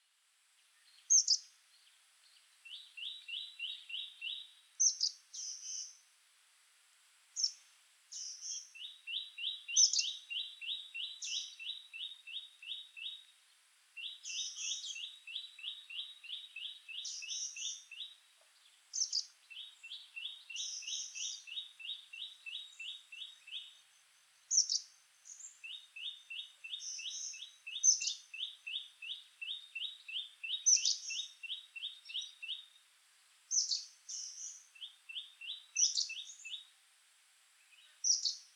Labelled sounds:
Grey-breasted Prinia (Prinia hodgsonii)
- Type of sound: call
- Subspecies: confusa
- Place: Nam Ngan forest west, Luang Namtha, Laos
- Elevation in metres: 750
- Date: 2022-09-04 10:00